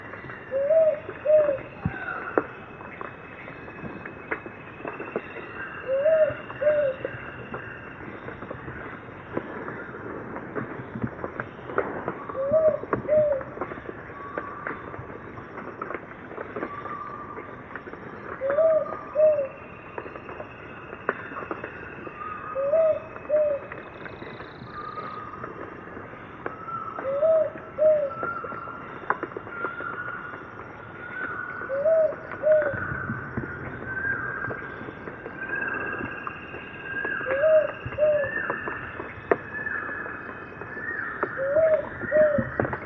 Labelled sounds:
Mindanao Hawk-Owl (Ninox spilocephala)
- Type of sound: call
- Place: PICOP, Bislig, Mindanao, Philippines
- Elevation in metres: 160
- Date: 2016-05-29 04:00